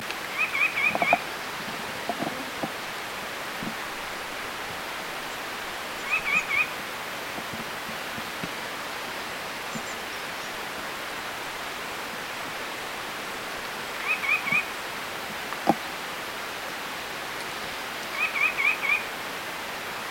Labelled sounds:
White-breasted Nuthatch (Sitta carolinensis)
- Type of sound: song
- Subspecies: aculeata
- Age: juvenile
- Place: Sherman Pass Road/Road 22S12 junction, Sierra Nevada, Tulare County, California, United States
- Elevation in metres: 1800
- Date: 2017-07-09 08:33
- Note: Recorded among trees on the north side of the road junction. HY bird; photos. "Tooey" vocalizations identify this as subspecies aculeata, which had not been recorded previously at this location. Very close to where the "tenuissima" subspecies has also been recorded. Habitat: area that partially burned in 2002. Montane chaparral with Ponderosa Pine, black oak, and white alders in a creek. Recorded with a Sony PCM-M10 equipped with a Sennheiser MKE-400. Edits: trimmed at both ends and normalized to -3 dB